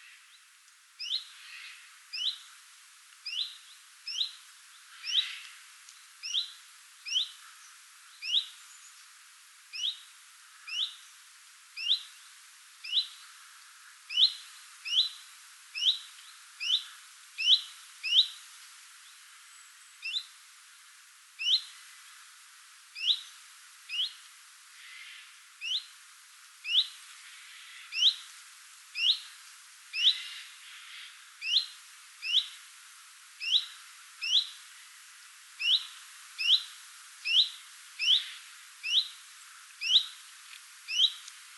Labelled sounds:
Common Chiffchaff (Phylloscopus collybita)
- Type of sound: call